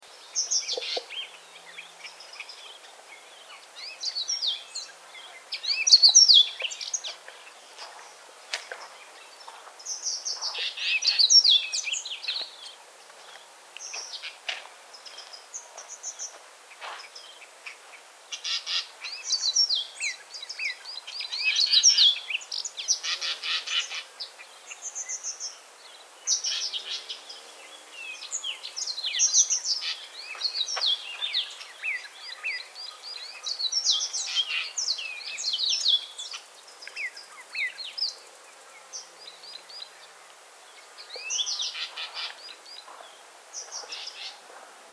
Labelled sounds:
Southern Black Tit (Melaniparus niger)
- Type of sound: call
- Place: Nylsvley Nature Reserve, South Africa
- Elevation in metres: 1100
- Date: 2019-01-09 08:00